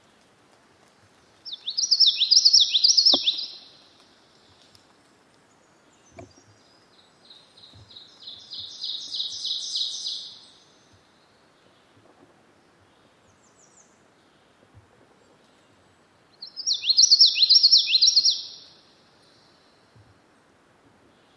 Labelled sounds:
Common Yellowthroat (Geothlypis trichas)
- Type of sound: song